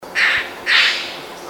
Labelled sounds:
Azure-hooded Jay (Cyanolyca cucullata)
- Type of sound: song
- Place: Lagos de Montebello, Chiapas, Mexico
- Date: 2009-03-14